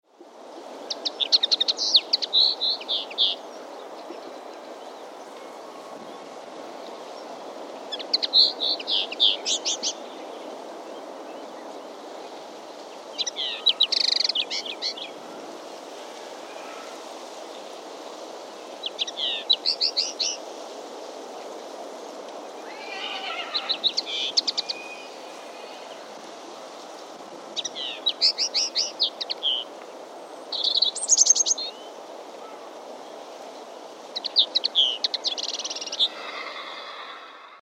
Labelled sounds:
Common Linnet (Linaria cannabina)
- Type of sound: song
- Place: Veiga de Pedramarrada, Carnota, Galicia, Spain
- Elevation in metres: 10
- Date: 2022-03-19 13:30